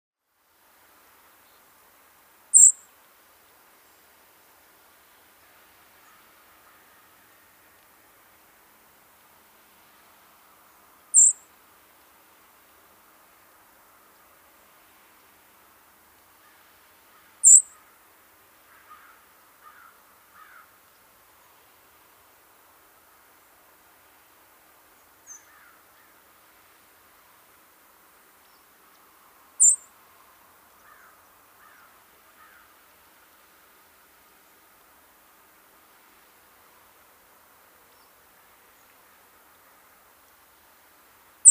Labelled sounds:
White-throated Sparrow (Zonotrichia albicollis)
- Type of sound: call, flight call, "seet" calls
- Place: Park Point area, Duluth, Minnesota, United States
- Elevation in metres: 190
- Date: 2014-10-13 08:00